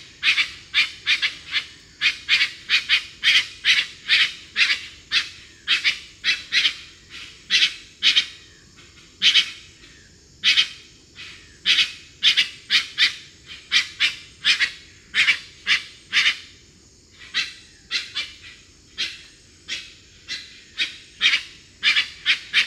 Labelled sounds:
Grey-winged Trumpeter (Psophia crepitans)
- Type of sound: call